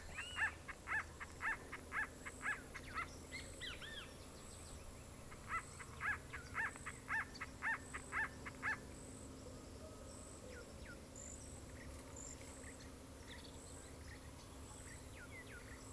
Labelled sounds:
Rio Branco Antbird (Cercomacra carbonaria)
- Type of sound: song
- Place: left bank of Rio Uraricuera, just east of BR-174, Roraima, Brazil
- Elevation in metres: 80
- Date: 2013-02-04 06:33
- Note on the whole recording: Distance to mic. 4m, moving away to 6m after 0.45. Song of male after playback of song, singing from within 0.5m of ground. Dry seasonally flooded low, dense, thorny gallery forest